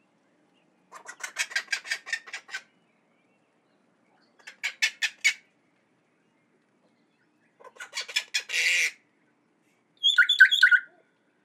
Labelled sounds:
New Zealand Kaka (Nestor meridionalis)
- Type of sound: call